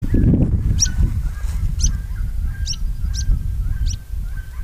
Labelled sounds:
Yellowish Pipit (Anthus lutescens)
- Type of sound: flight call
- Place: Cano Vitina, Inirida, Guainia, Colombia
- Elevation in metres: 110
- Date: 2014-02-02 07:00
- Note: Flight call upon flushing. The bird was in a patch of low, open grassland growing on white sand, in between patches of white-sand forest and scrub